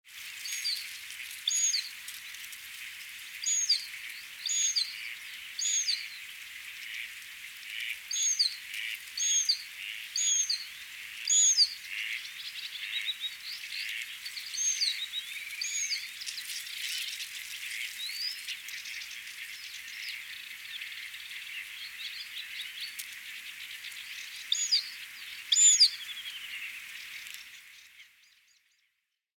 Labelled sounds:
Western Marsh Harrier (Circus aeruginosus)
- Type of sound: begging call
- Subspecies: aeruginosus
- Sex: female
- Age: adult
- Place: powiat grodziski, Mazowieckie, Poland
- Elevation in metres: 110
- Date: 2021-04-26 06:00
- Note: with overtone Strong wind in the background